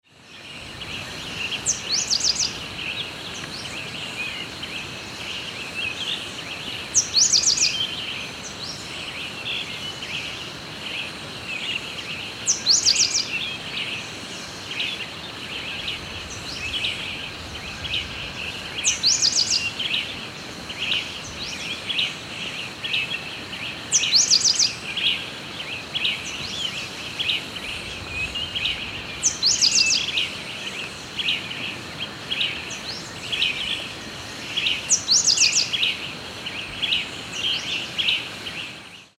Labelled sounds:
Fulvous-headed Brushfinch (Atlapetes fulviceps)
- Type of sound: song
- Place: Jujuy: PN Calilegua, monolith, Argentina
- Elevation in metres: 1700
- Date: 2000-01-26 06:40
- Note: Tape ref. B 144-157